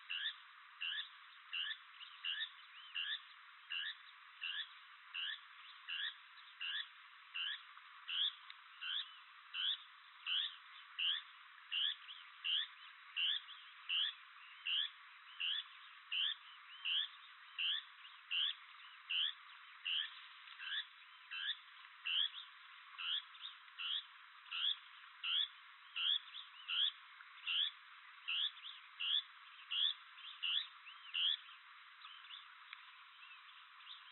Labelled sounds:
Dusky Tapaculo (Scytalopus fuscus)
- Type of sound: song